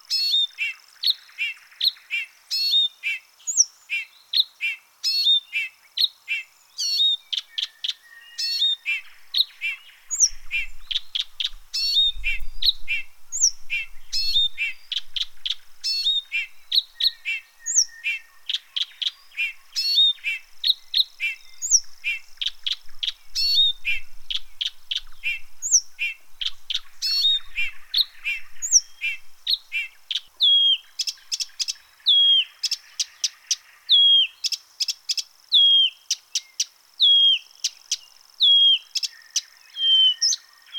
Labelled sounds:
Blyth's Reed Warbler (Acrocephalus dumetorum)